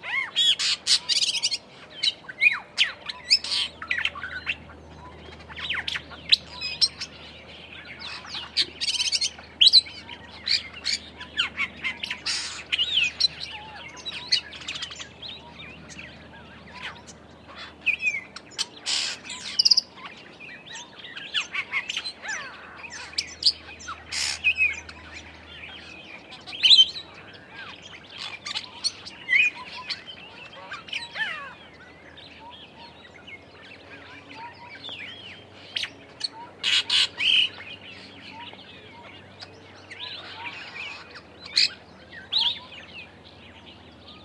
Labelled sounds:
Black-bellied Starling (Notopholia corusca)